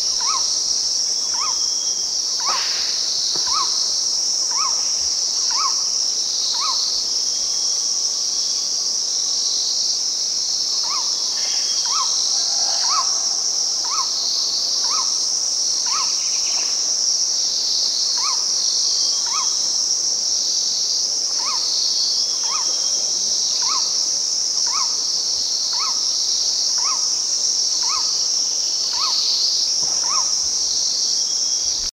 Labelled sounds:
Golden-throated Barbet (Psilopogon franklinii)
- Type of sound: song